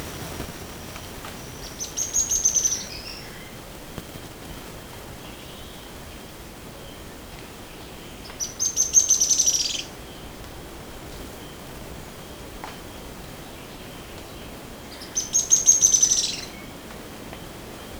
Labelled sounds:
Grey-headed Spinetail (Cranioleuca semicinerea)
- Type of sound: song
- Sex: female, male
- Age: adult
- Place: Guaramiranga, Ceará, Brazil
- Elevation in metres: 1000
- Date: 2023-02-19 07:30